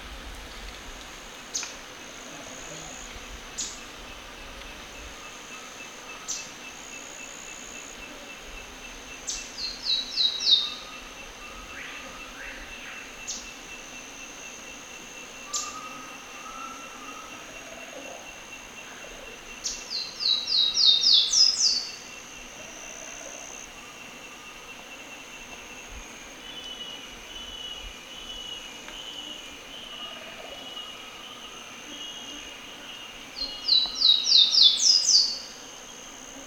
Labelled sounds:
Golden-crowned Warbler (Basileuterus culicivorus)